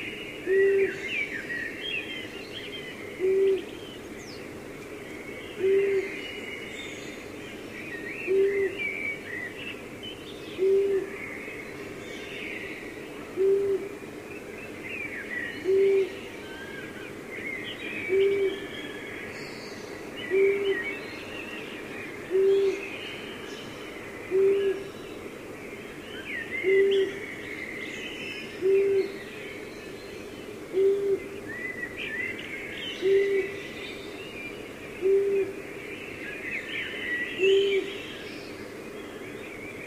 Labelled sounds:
Long-eared Owl (Asio otus)
- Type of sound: call